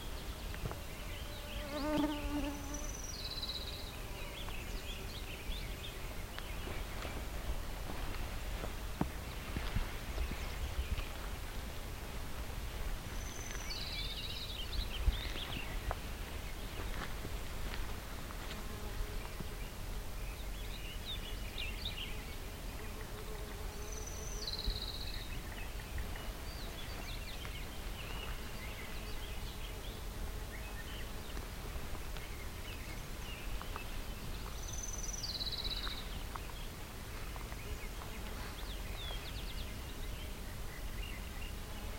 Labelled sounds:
Orange-crowned Warbler (Leiothlypis celata)
- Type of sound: song